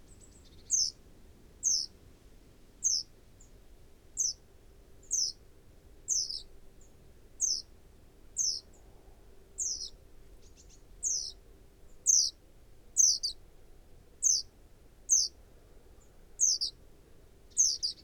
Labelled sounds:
Great Tit (Parus major)
- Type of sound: call